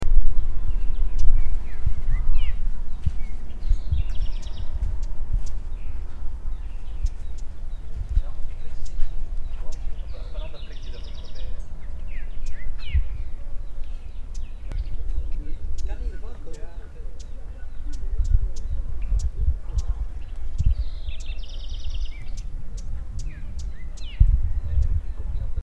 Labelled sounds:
Red-billed Emerald (Chlorostilbon gibsoni)
- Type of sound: call
- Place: Los Flamencos, Guajira, Colombia
- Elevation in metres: 0
- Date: 2008-02-03 06:30
- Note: For the collection!